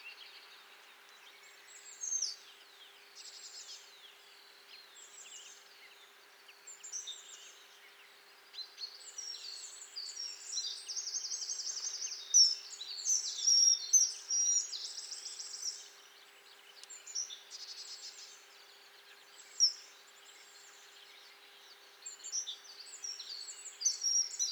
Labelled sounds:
Common Kingfisher (Alcedo atthis)
- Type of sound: song